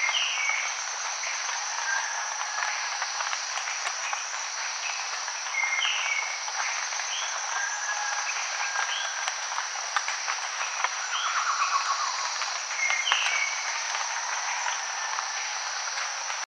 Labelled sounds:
Philippine Trogon (Harpactes ardens)
- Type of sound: song